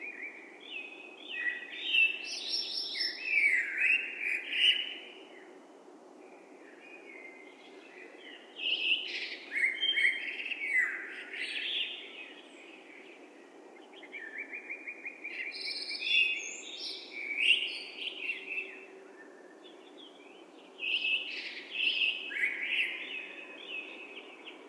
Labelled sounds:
Chinese Blackbird (Turdus mandarinus)
- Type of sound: dawn song